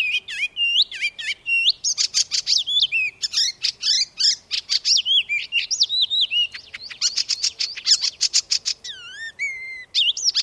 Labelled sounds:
Icterine Warbler (Hippolais icterina)
- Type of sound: song